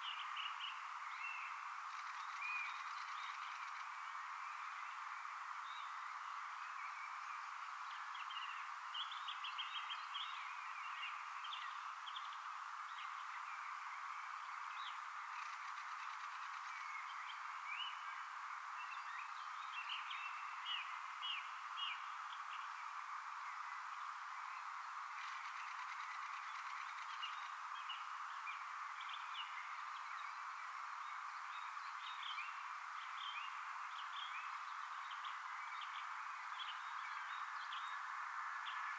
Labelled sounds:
Mistle Thrush (Turdus viscivorus)